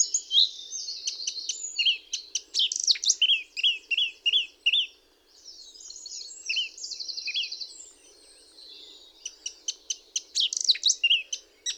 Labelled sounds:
Marsh Warbler (Acrocephalus palustris)
- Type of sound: song